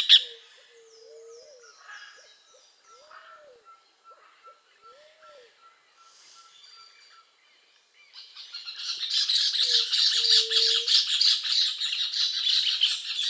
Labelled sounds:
Rufous Hornero (Furnarius rufus)